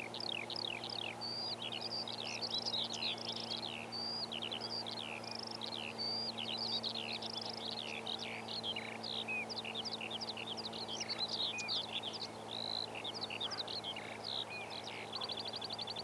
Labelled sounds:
Eurasian Skylark (Alauda arvensis)
- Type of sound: song